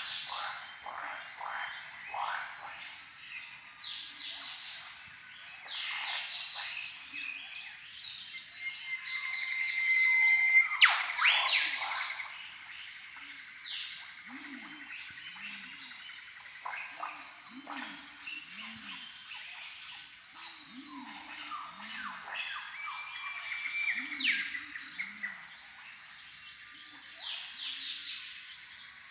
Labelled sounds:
Albert's Lyrebird (Menura alberti)
- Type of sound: song